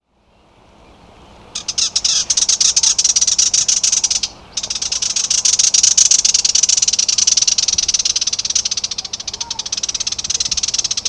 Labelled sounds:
Sardinian Warbler (Curruca melanocephala)
- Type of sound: alarm call
- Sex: male
- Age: adult
- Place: Paludi, Province of Cosenza, Calabria, Italy
- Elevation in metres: 260
- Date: 2022-04-13 18:56